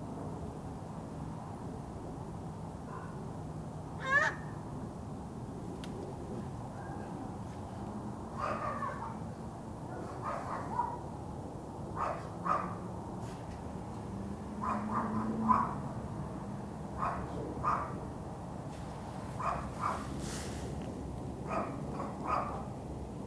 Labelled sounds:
Great Horned Owl (Bubo virginianus)
- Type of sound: call